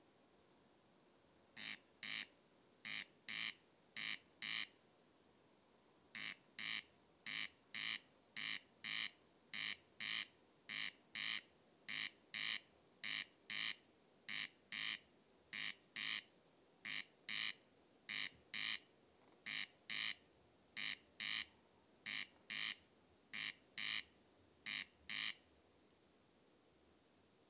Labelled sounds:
Corn Crake (Crex crex)
- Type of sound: call
- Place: Gmina Zawady (near Maliszewo-Perkusy), Białystok County, Podlaskie Voivodeship, Poland
- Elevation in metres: 120
- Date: 2022-08-12 21:00
- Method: in the hand